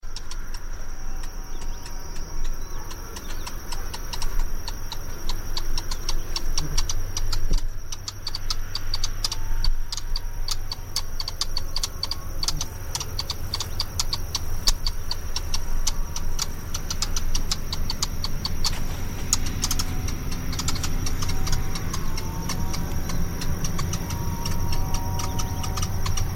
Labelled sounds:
Curve-billed Reedhaunter (Limnornis curvirostris)
- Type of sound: call
- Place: Passo de Torres, Santa Catarina, Brazil
- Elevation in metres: 0
- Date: 2014-04-11 16:00
- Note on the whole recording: Two individuals / Marsh composed by Scirpus giganteus / Naturally vocalizing the song, after playback it switched to calls